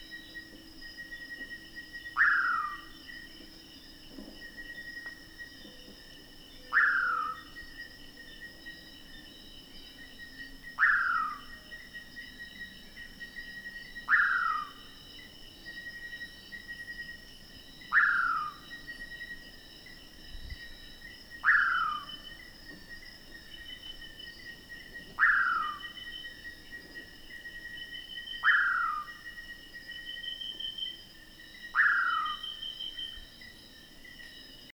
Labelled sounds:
Ocellated Poorwill (Nyctiphrynus ocellatus)
- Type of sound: song